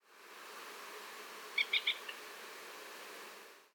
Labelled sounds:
Common Moorhen (Gallinula chloropus)
- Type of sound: nocturnal flight call
- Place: Bardanac (near Pessac), Gironde, Nouvelle-Aquitaine, France
- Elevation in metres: 30
- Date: 2021-10-01 04:30